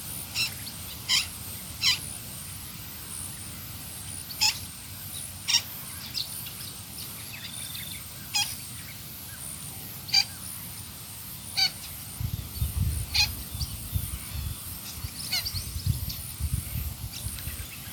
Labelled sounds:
White-browed Crake (Poliolimnas cinereus)
- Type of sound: alarm call